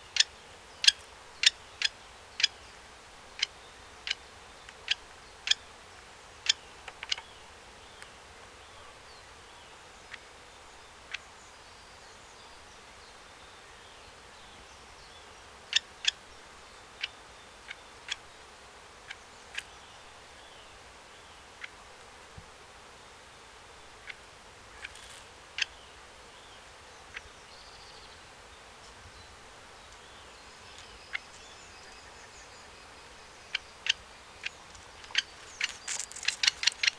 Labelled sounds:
Great Spotted Woodpecker (Dendrocopos major)
- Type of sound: alarm call